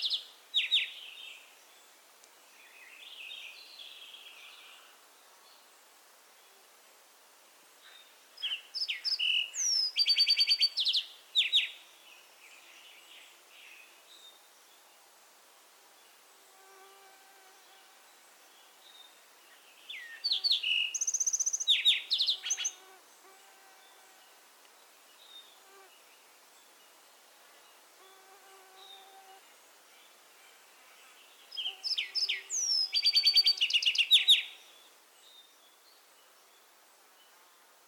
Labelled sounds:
Lark Sparrow (Chondestes grammacus)
- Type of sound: song